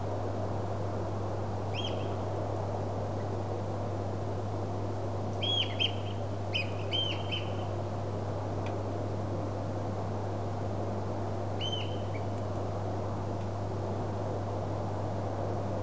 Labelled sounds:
Eurasian Oystercatcher (Haematopus ostralegus)
- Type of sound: nocturnal flight call
- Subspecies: ostralegus
- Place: Stratford-on-Avon District (near Earlswood), Warwickshire, England, United Kingdom
- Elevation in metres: 140
- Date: 2023-06-27 01:52
- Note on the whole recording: What sounds like a family party of Oystercatchers migrating, recorded from a suburban garden sited between two canal feeder reservoirs: the sequence featuring some unusual calls perhaps indicating juvenile birds